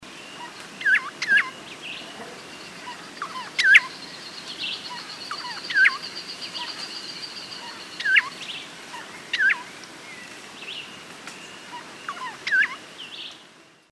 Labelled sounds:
Golden-winged Cacique (Cacicus chrysopterus)
- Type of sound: song
- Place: Intervales State Park. Bocanha and Lageado, Brazil
- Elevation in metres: 800
- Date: 2003-10-08 15:03
- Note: Secondary forest along a stream